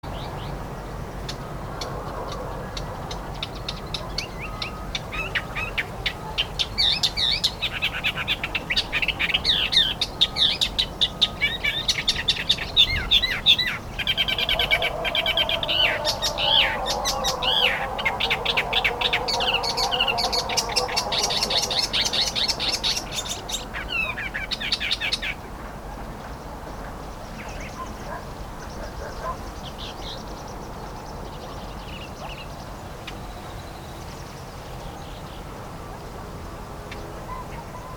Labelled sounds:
Thick-billed Warbler (Arundinax aedon)
- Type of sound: song
- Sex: male
- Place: Sibirtsevo, Chernigovskiy rayon, Primorskiy kray, Russian Federation
- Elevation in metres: 70
- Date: 2015-05-26 08:30